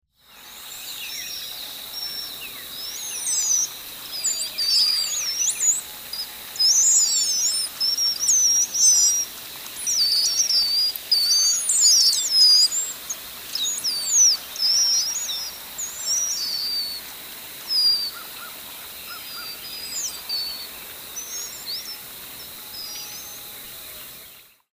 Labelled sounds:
Brown-headed Cowbird (Molothrus ater)
- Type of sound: flight call
- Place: River Lakes Conservation Area near Viera, Brevard Co, Florida, United States
- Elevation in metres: 0
- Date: 2018-02-28 07:23
- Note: 20 high in flight